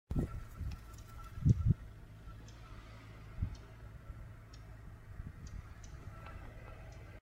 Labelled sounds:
Dusky Warbler (Phylloscopus fuscatus)
- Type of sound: call
- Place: Haverdal, Halmstad Municipality, Hallands län, Sweden
- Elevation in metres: 10
- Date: 2019-11-20 12:00